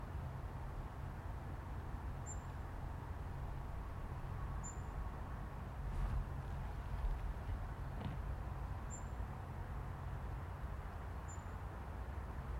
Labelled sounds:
Common Firecrest (Regulus ignicapilla)
- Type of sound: call
- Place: Tychy, Tychy, śląskie, Poland
- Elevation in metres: 260
- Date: 2018-10-19 13:00